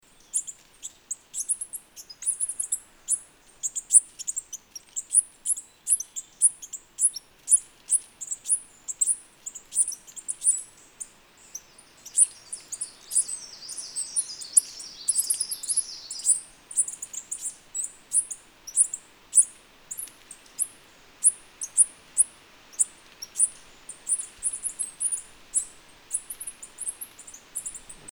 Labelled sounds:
Ruddy Treerunner (Margarornis rubiginosus)
- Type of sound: call
- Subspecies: rubiginosus
- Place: Parque Nacional Tapanti, La Esperanza entrance, Cartago, Costa Rica
- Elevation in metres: 2600
- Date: 2011-02-09 06:55
- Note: natural vocalization from a flock of three-four birds